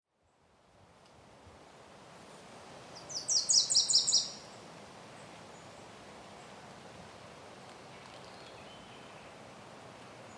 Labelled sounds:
Wilson's Warbler (Cardellina pusilla)
- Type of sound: song
- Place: Sibley Volcanic Regional Preserve, Contra Costa County, California, United States
- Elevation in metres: 380
- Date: 2019-05-30 10:30
- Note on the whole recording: Adult WIWA singing around his territory within dense shrubs and at various levels of a live oak. A second adult WIWA was nearby preening. Edited in Audacity with high pass filter